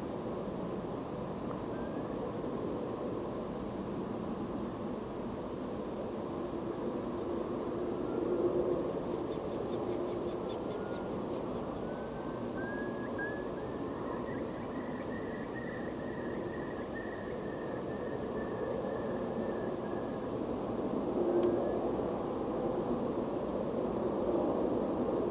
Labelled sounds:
Eurasian Curlew (Numenius arquata)